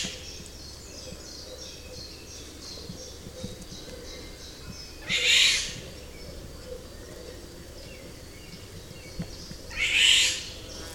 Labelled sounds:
Eurasian Golden Oriole (Oriolus oriolus)
- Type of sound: call